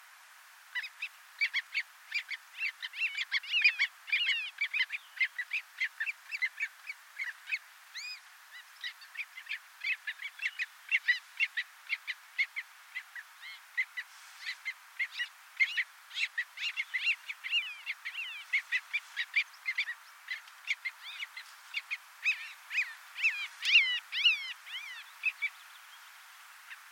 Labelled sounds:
Long-tailed Jaeger (Stercorarius longicaudus)
- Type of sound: call, song
- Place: Kvalsund, Finnmark, Norway
- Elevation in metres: 60
- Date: 2018-06-25 13:30
- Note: Flock of non-breeding birds